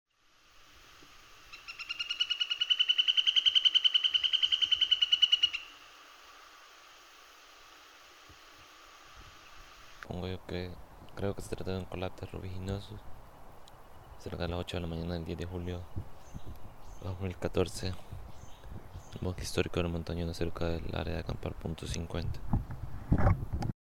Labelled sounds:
Northern Flicker (Colaptes auratus)
- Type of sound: call
- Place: Area Natural Protegida La Montañona, Chalatenango, El Salvador
- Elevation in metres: 1400
- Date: 2014-07-10 09:00